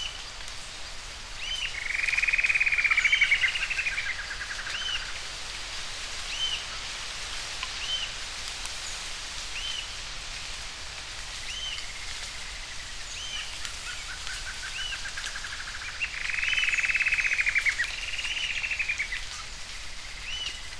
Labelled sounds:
Black-capped Antwren (Herpsilochmus atricapillus)
- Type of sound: song